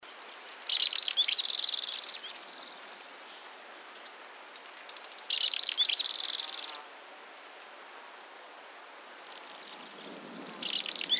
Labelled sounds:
Black-throated Flowerpiercer (Diglossa brunneiventris)
- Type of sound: song
- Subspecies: vuilleumieri
- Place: RNA El Colibrí del Sol, Páramo de Frontino, Antioquia, Colombia
- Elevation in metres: 3460
- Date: 2010-03-07 11:52
- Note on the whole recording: A much improved recording compared to my first one (XC13327) from a few years ago